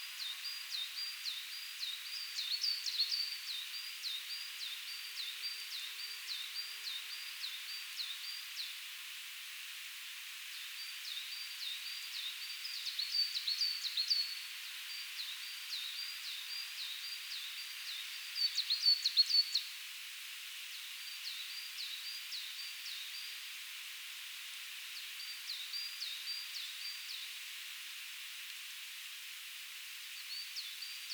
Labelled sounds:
Coal Tit (Periparus ater)
- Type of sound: song